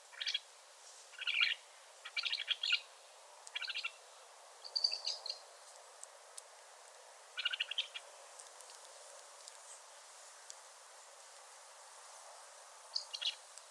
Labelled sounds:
Great Grey Shrike (Lanius excubitor)